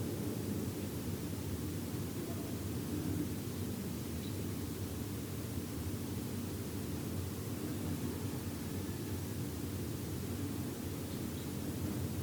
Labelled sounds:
Ortolan Bunting (Emberiza hortulana)